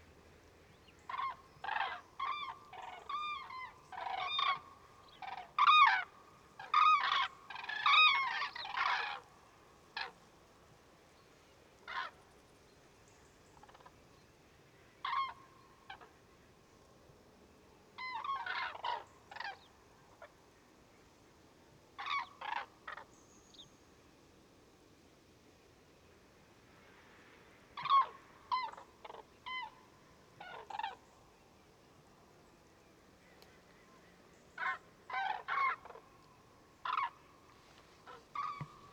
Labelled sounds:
Common Crane (Grus grus)
- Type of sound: flight call